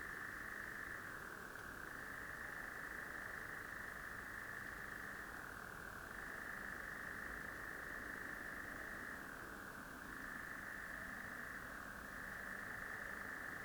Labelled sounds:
European Nightjar (Caprimulgus europaeus)